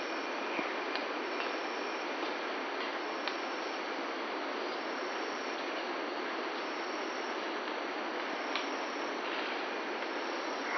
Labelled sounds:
Capuchinbird (Perissocephalus tricolor)
- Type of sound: call